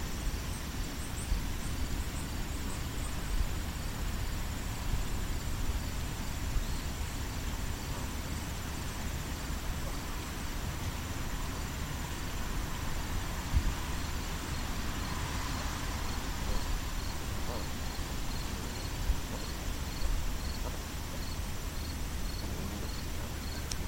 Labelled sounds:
Canada Goose (Branta canadensis)
- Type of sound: alarm call, call
- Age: juvenile
- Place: Black Rock Park, Croton, New York, United States
- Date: 2015-08-11 07:35
- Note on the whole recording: Barks and hisses from adults and whistles from juveniles (I presume). There were two adults and three juveniles, one of whom had a broken wing. The juveniles were feeding while the adults tried to deter us